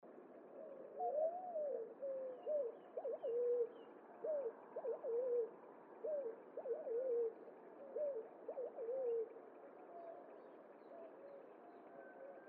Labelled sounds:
Red-billed Pigeon (Patagioenas flavirostris)
- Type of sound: song
- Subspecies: restricta
- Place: Los Hornos, Cajeme, Sonora, Mexico
- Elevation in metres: 40
- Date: 2018-05-08 17:28